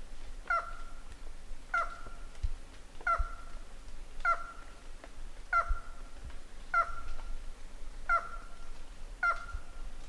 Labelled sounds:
Cryptic Forest Falcon (Micrastur mintoni)
- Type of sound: song